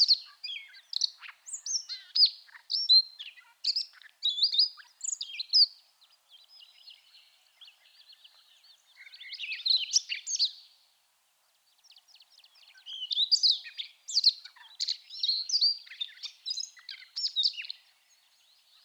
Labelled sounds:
Siberian Rubythroat (Calliope calliope)
- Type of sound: song